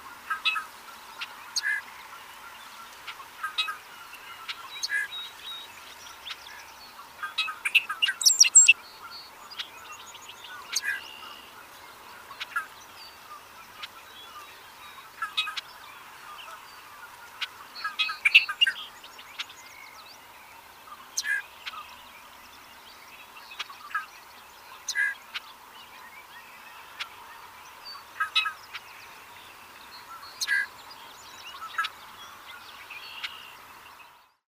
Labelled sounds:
Bobolink (Dolichonyx oryzivorus)